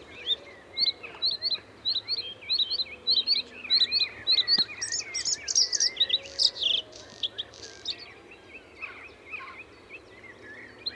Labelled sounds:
Bluethroat (Luscinia svecica)
- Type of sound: song